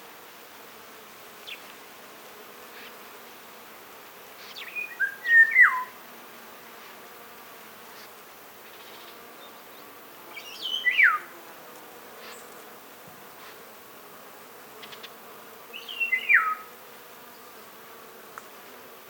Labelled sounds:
Eurasian Golden Oriole (Oriolus oriolus)
- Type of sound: song